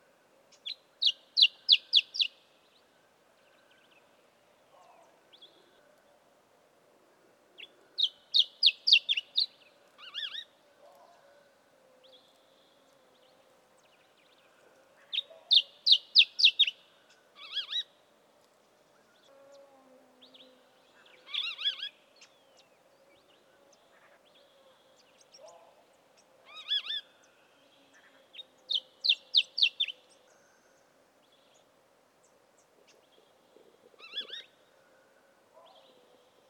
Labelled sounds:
Cape Bunting (Emberiza capensis)